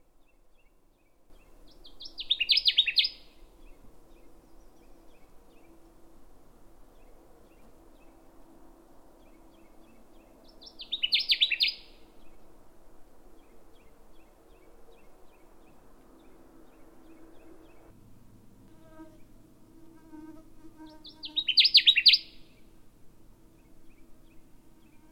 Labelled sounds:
Connecticut Warbler (Oporornis agilis)
- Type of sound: song
- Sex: male
- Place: Wood Buffalo (near Fort Mackay), Division No. 16, Alberta, Canada
- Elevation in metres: 280
- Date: 2018-06-10 09:30
- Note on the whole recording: Singing loudly about four meters high, concealed near trunk of tall black spruce in muskeg. Not far from the edge of a section of grassy marsh, and then gravel parking lot . Identified as male by behavior